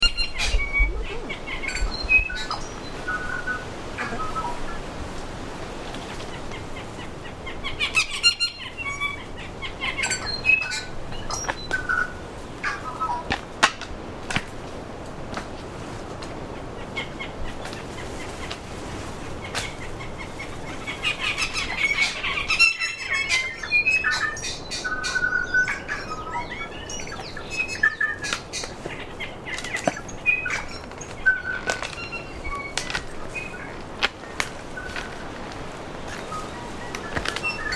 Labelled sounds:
Tui (Prosthemadera novaeseelandiae)
- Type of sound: alarm call, call, song
- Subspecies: chathamensis
- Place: Rangatira South East Island, Chatham Islands, New Zealand
- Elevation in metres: 30
- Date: 2010-11-22 08:30
- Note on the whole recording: Two males (Chatham Island tui) singing followed by very aggressive behaviour where the two males were face to face whilst singing at each other, then a few alarm calls ensued. Recorded on the relatively small, uninhabited Rangatira South East Island within the Chatham Islands archipelago, thus recording has heavy noise of rough seas and wind in the background. The habitat was many flowering flax plants (Phormium tenax) with Muelhenbeckia australis, and surrounding this was forest comprised of a combination of trees including ribbonwood (Plagianthus betulinus var. chathamica), ngaio (Myoporum laetum), akeake (Olearia traversii), matipo (Myrsine chathamica), karamu (Coprosma chathamica), mahoe (Melicytus chathamicus) and hoho (Pseudopanax chathamicus)